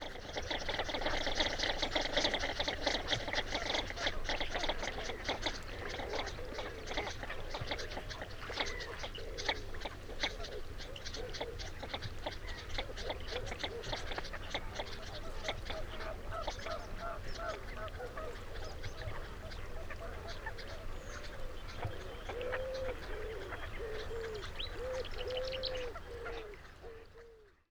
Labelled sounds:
Northern Shoveler (Spatula clypeata)
- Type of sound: call
- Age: adult
- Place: La Mancha (near Miguel Esteban), Toledo, Castile-La Mancha, Spain
- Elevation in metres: 650
- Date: 2023-03-12 17:30
- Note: Flock of ducks swiming on a lagoon